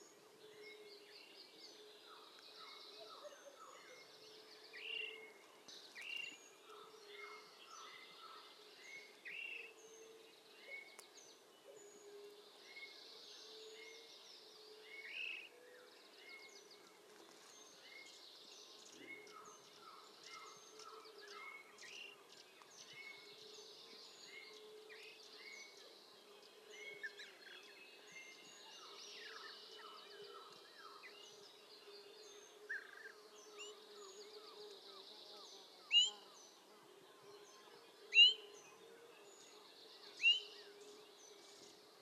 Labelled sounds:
Mountain Trogon (Trogon mexicanus)
- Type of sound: song